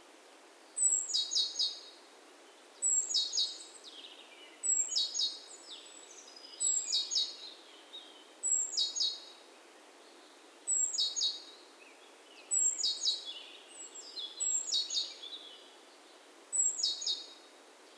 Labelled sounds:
Great Tit (Parus major)